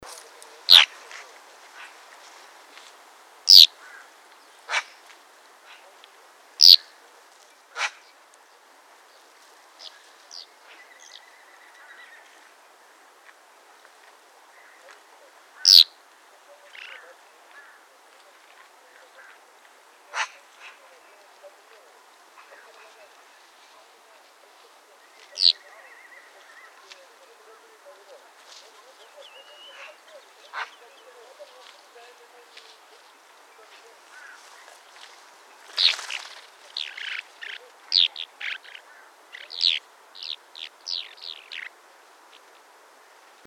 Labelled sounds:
Oriental Skylark (Alauda gulgula)
- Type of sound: call, flight call
- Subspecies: vernayi
- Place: Ura Bod, Bumthang, Bhutan
- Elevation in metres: 3200
- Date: 2019-11-12 09:19
- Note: Other individual than that of XC514776 but same as XC514781. Birds eventually flushed and then producing flight calls